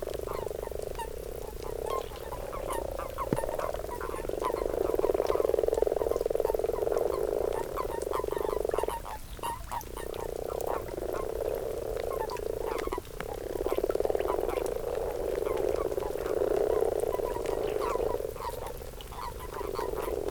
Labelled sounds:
Common Frog (Rana temporaria)
- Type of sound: advertisement call